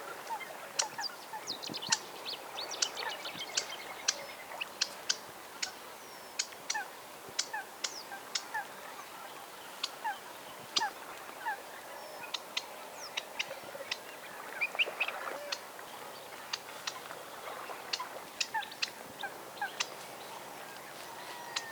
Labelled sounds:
Moustached Warbler (Acrocephalus melanopogon)
- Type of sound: call, flight call
- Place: Vauvert, Gard, Languedoc-Roussillon, France
- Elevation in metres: 0
- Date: 2017-03-05 08:00